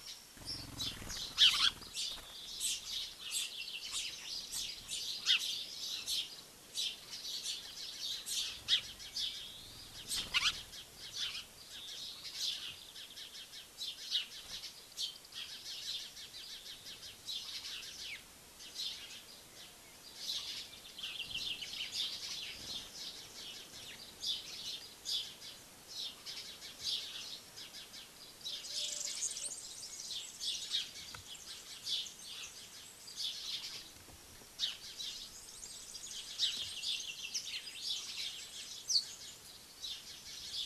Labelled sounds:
House Sparrow (Passer domesticus)